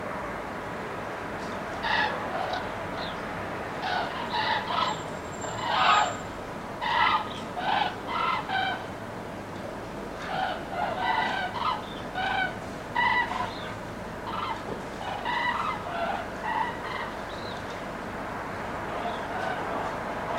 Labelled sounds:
Common Crane (Grus grus)
- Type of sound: flight call
- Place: Reims, Marne, Grand Est, France
- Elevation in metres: 100
- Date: 2020-10-15 23:30